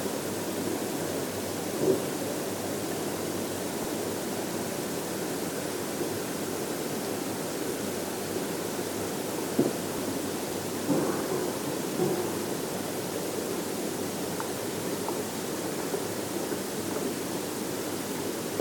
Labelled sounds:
Tawny Owl (Strix aluco)
- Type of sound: song